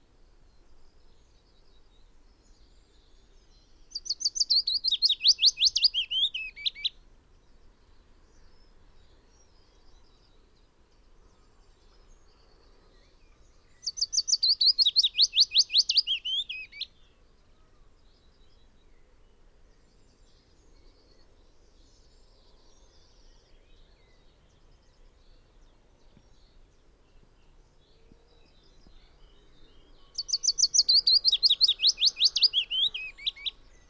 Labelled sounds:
Willow Warbler (Phylloscopus trochilus)
- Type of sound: song